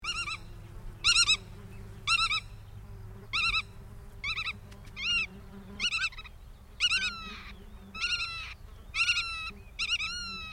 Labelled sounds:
Black-tailed Godwit (Limosa limosa)
- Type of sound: alarm call
- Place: Biebrza Marshes, Poland
- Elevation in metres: 110
- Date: 2008-06-05 18:24
- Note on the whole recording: Alarm call of pair on a breeding locality